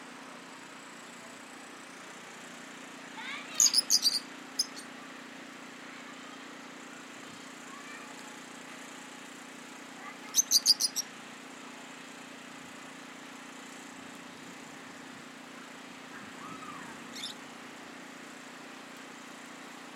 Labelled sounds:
Rosy-faced Lovebird (Agapornis roseicollis)
- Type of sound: call